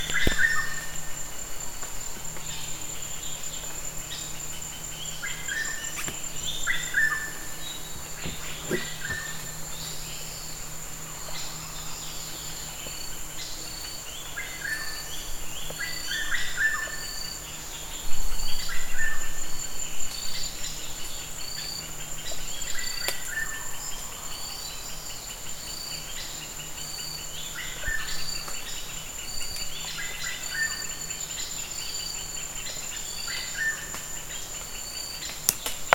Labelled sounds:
Greater Racket-tailed Drongo (Dicrurus paradiseus)
- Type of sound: song
- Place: Taman Negara National Park, Malaysia
- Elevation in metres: 220
- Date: 2019-05-29 07:30